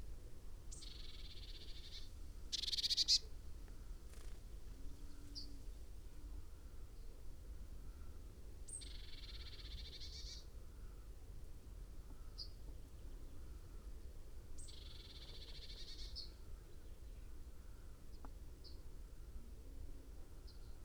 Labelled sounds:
Eurasian Blue Tit (Cyanistes caeruleus)
- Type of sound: call
- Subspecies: obscurus
- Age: adult
- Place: Ryedale District (near West Lutton), North Yorkshire, England, United Kingdom
- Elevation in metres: 80
- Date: 2023-02-05 07:29
- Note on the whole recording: Blue tit call ... not edited ... background noise ... at least two birds present